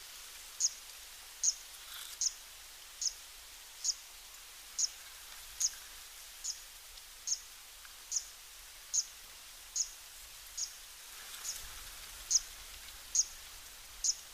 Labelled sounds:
Zitting Cisticola (Cisticola juncidis)
- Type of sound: song